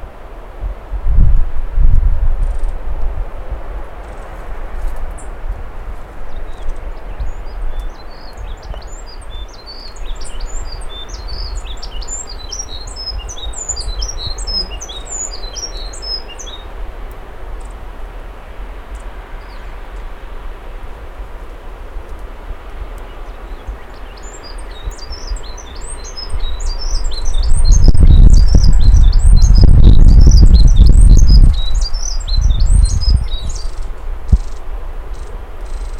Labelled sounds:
Timberline Wren (Thryorchilus browni)
- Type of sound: song